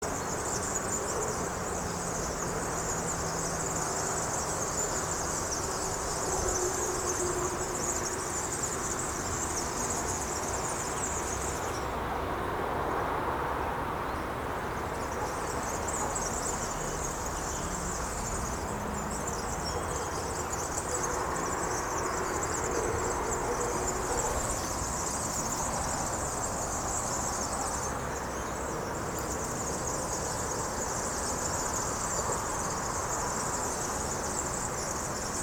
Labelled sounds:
European Serin (Serinus serinus)
- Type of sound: song
- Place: Petriano, Provincia di Pesaro e Urbino, Marche, Italy
- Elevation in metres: 190
- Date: 2016-11-18 13:30
- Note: In a little wood, near country. It's strange but it's only a bird that call all! It's not a flock...in fact when the bird stop to call the sound end immediatly..then restart